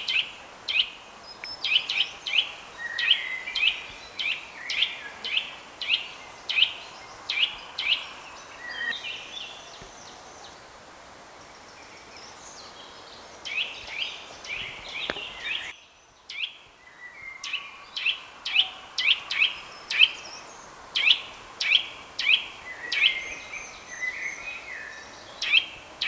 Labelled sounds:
Eurasian Nuthatch (Sitta europaea)